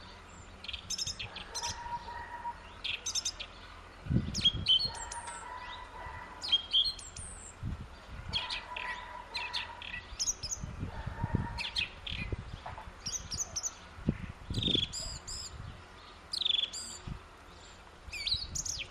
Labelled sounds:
Song Thrush (Turdus philomelos)
- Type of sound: song